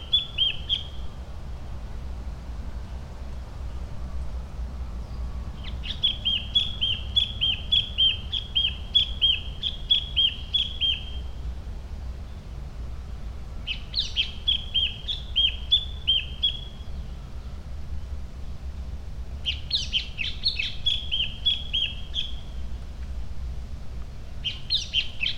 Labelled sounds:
Black Bulbul (Hypsipetes leucocephalus)
- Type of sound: song